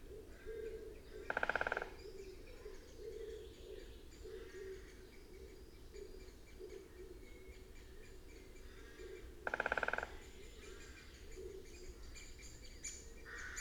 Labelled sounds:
Great Spotted Woodpecker (Dendrocopos major)